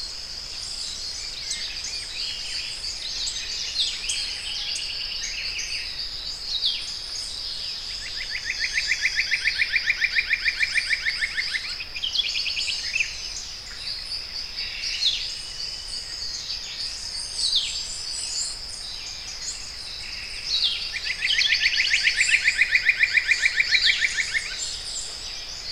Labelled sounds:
Black-banded Woodcreeper (Dendrocolaptes picumnus)
- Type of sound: song